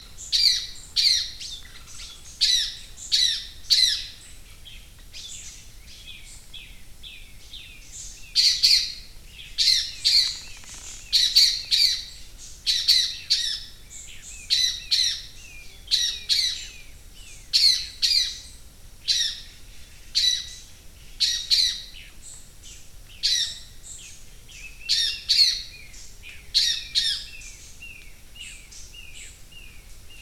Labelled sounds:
Pale-browed Treehunter (Cichlocolaptes leucophrus)
- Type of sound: call
- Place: Itapoá - Volta Velha, Santa Catarina, Brazil
- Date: 2004-08-09 09:15
- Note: ID certainty 100%. (Archiv. tape 333 side B track 17 seq. C)